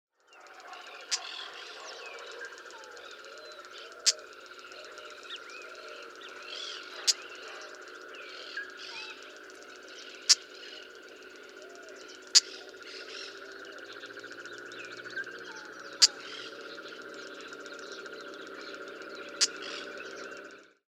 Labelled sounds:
Wren-like Rushbird (Phleocryptes melanops)
- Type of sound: call
- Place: Miramar east side, Córdoba, Argentina
- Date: 2013-10-27 08:00